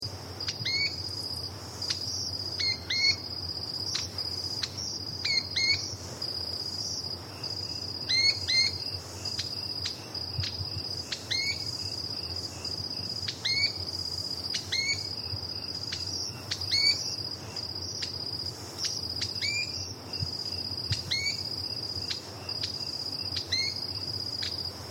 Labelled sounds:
Azara's Spinetail (Synallaxis azarae)
- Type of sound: alarm call
- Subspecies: samaipatae
- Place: Camp on east slope Cerro Bufete, Chuquisaca, Bolivia
- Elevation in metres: 1500
- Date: 1992-03-19